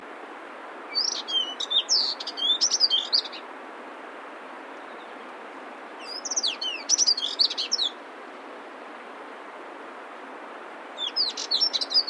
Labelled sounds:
Spectacled Warbler (Curruca conspicillata)
- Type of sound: song
- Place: Evolène, Hérens, Valais, Switzerland
- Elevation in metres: 2100
- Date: 2017-06-03 09:30
- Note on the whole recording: same ind. as XC391300. Unpaired male. Very rare vagrant & even rarer breeder in Switzerland (a couple confirmed breeding records). Above tree line in rocky alpine habitat with scattered larch trees and some junipers. Breeding occurred in Switzerland in the same canton and even same elevation!